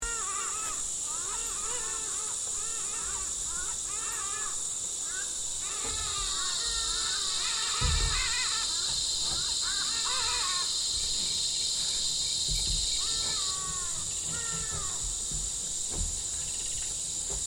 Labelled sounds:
Hadada Ibis (Bostrychia hagedash)
- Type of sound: song
- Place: Lobeke National Park, Gran Savanna, platform, Cameroon
- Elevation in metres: 400
- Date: 2019-03-14 16:30